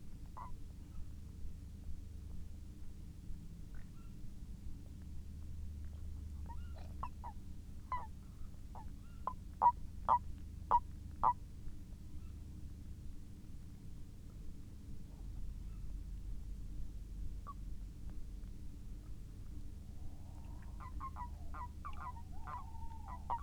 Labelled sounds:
Common Toad (Bufo bufo)
- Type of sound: advertisement call